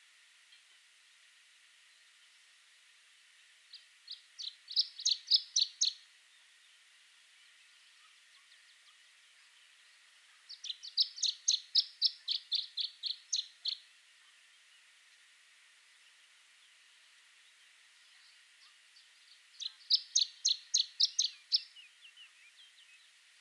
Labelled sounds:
Canary Islands Chiffchaff (Phylloscopus canariensis)
- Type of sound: song